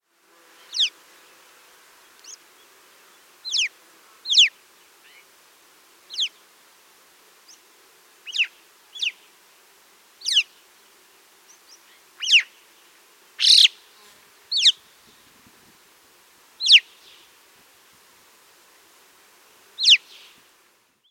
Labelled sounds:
Alpine Chough (Pyrrhocorax graculus)
- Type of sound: flight call
- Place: Charmant Som, massif de la Grande Chartreuse, France
- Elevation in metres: 1800
- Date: 2009-07-05 12:00